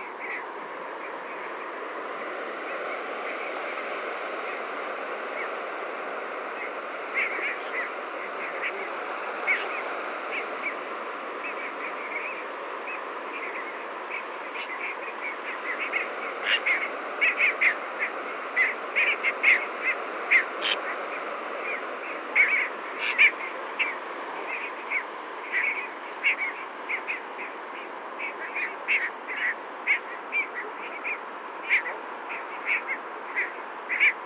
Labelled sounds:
Little Bittern (Ixobrychus minutus)
- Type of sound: flight call